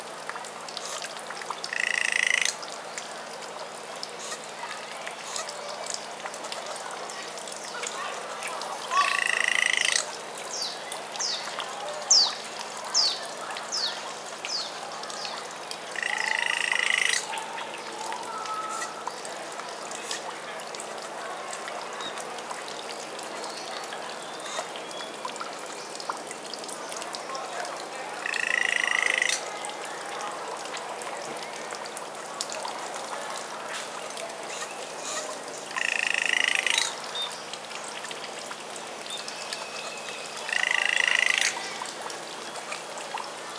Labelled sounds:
Racket-tailed Treepie (Crypsirina temia)
- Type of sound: call
- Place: Bang Pu Nature Education Centre (near Tambon Bang Pu Mai), Amphoe Mueang Samut Prakan, Chang Wat Samut Prakan, Thailand
- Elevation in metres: 0
- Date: 2024-03-29 09:49